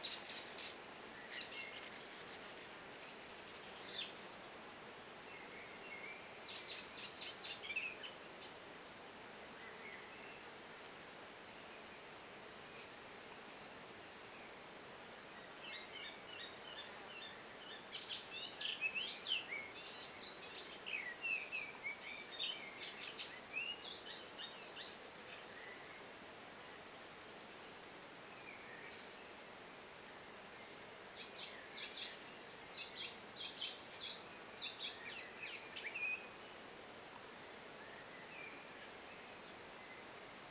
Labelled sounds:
Icterine Warbler (Hippolais icterina)
- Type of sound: song